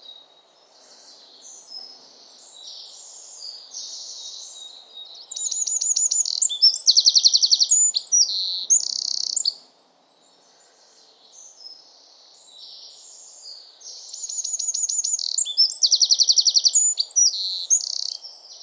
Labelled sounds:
Eurasian Wren (Troglodytes troglodytes)
- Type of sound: song